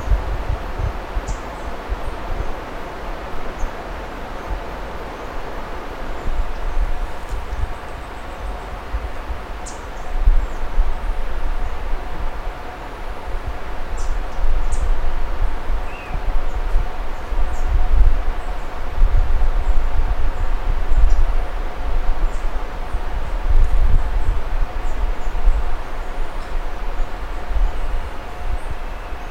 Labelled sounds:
Cinnamon Flycatcher (Pyrrhomyias cinnamomeus)
- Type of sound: song
- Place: Reserva Natural Mesenia - Paramillo, Colombia
- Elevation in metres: 2100
- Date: 2012-02-13 07:11